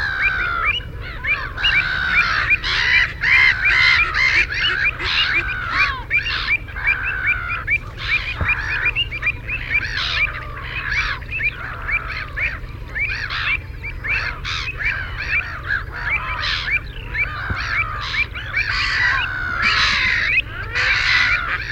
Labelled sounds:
Pied Avocet (Recurvirostra avosetta)